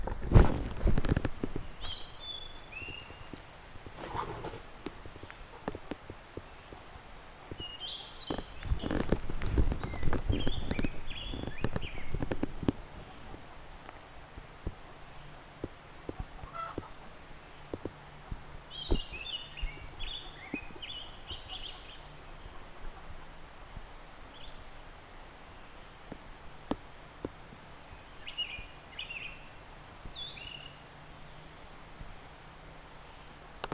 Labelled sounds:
Yellow-legged Thrush (Turdus flavipes)
- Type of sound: song
- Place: San Lorenzo ridge, Sierra Nevada de Santa Marta, Santa Marta, Magdalena, Colombia
- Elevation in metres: 1500
- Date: 2017-01-09 06:00
- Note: A solitary individual was heard and seen on a exposed branch on forest edge in premontane forest near to Cincinnati farm, San Lorenzo ridge, Santa Marta Mountains. Recording distance was aprox 15 meters